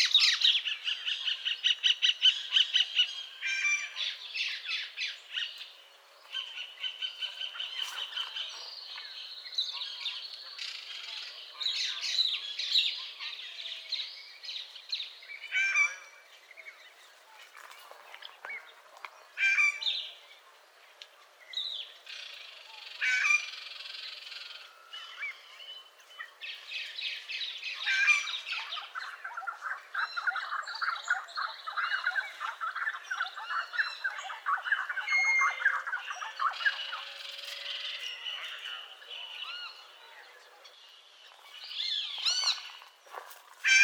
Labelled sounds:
Mexican Cacique (Cassiculus melanicterus)